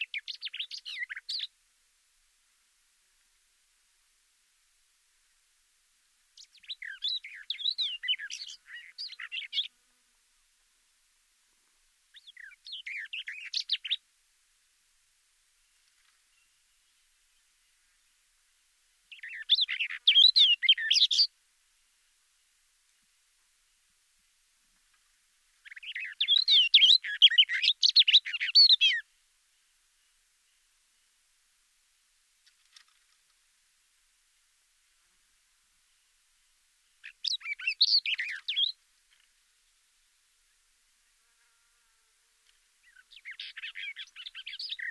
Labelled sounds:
Barred Warbler (Curruca nisoria)
- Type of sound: song